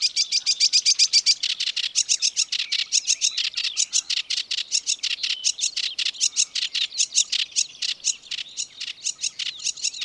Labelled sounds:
Sedge Warbler (Acrocephalus schoenobaenus)
- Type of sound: song